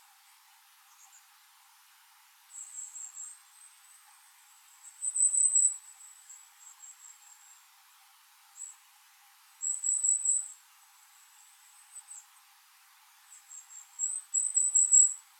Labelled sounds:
Long-tailed Tit (Aegithalos caudatus)
- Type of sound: call